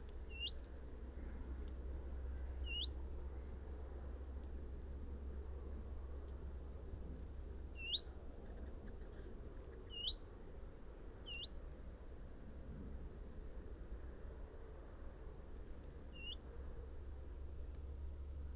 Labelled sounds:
Willow Warbler (Phylloscopus trochilus)
- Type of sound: call